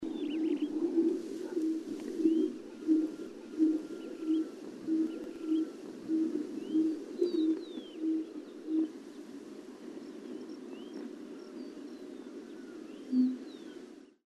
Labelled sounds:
Black-rumped Buttonquail (Turnix nanus)
- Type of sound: song
- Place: Creighton area, Kwazulu-Natal, South Africa
- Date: 2014-10-30 06:00
- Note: Very soft vocalization. Heavily filtered. Fairly windy conditions. Birds seen when flushed